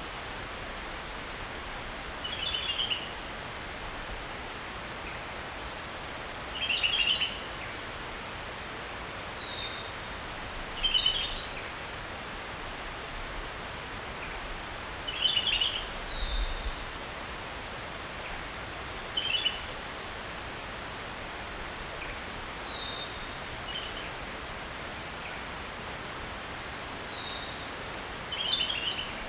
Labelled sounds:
Dapple-throat (Arcanator orostruthus)
- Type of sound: song